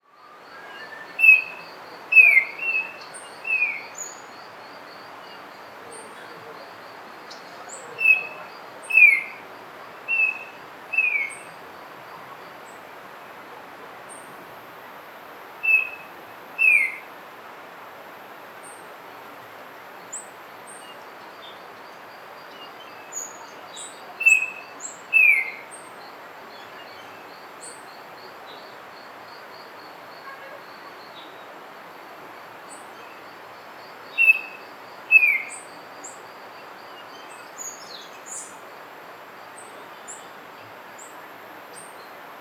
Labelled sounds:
Chestnut-backed Antbird (Poliocrania exsul)
- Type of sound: song
- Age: adult
- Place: Otongachi Reserve, Ecuador
- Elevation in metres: 850
- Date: 2023-07-12 16:00